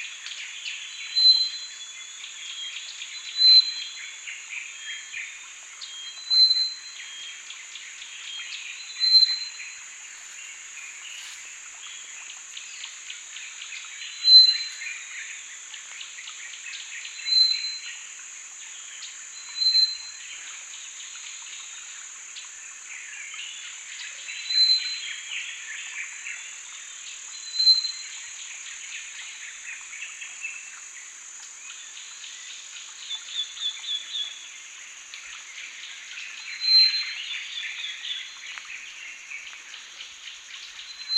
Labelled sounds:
Jameson's Wattle-eye (Platysteira jamesoni)
- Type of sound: song